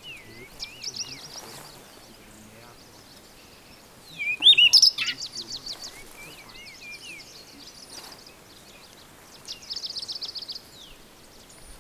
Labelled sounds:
Siberian Rubythroat (Calliope calliope)
- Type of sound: song